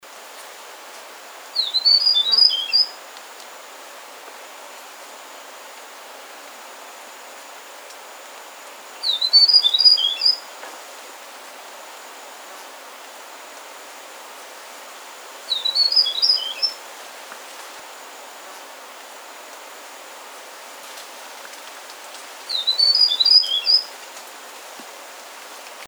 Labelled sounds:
Huet's Fulvetta (Alcippe hueti)
- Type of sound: song
- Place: Shangrao, Jiangxi, China
- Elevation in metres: 70
- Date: 2014-05-14 07:25